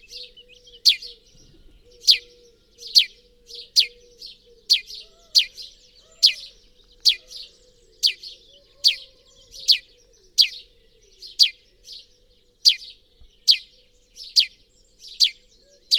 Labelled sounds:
House Sparrow (Passer domesticus)
- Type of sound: call